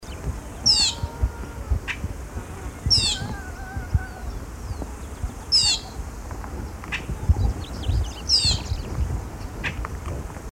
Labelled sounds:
Greyish Baywing (Agelaioides badius)
- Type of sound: call
- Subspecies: bolivianus
- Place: Chuquisaca: Molani, Bolivia
- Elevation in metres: 2500
- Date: 1995-03-18
- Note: farmland in transitional zone between arid and semi-humid. Ref.: NK CVIIIB 322-325